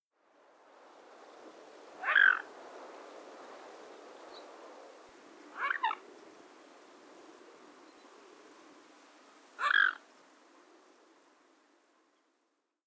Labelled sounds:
Mute Swan (Cygnus olor)
- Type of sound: call
- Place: Noirmoutier-en-l'Île, Vendée, Pays de la Loire, France
- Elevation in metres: 0
- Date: 2016-07-25 13:58